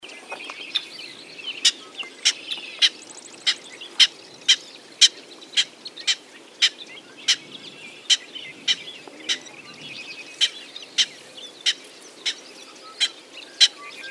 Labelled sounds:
Clapper Rail (Rallus crepitans)
- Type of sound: call
- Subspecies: crepitans
- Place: Smyrna, Kent, Delaware, United States
- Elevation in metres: 0
- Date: 2013-05-24 08:30
- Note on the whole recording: Natural vocalizations from an unseen bird in dense Spartina brackish marsh